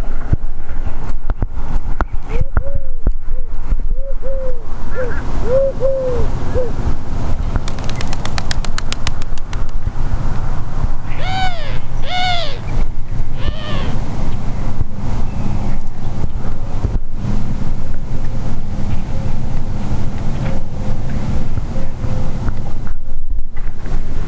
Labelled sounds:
Eurasian Collared Dove (Streptopelia decaocto)